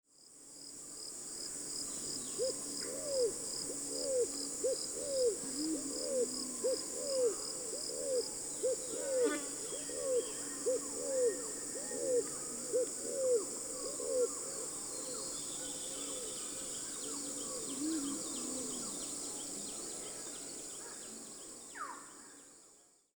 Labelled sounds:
Claret-breasted Fruit Dove (Ptilinopus viridis)
- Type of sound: song
- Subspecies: pectoralis
- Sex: male
- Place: Waigeo, Raja Ampat Islands, West Papua, Indonesia
- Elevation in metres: 750
- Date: 2014-12-27 16:58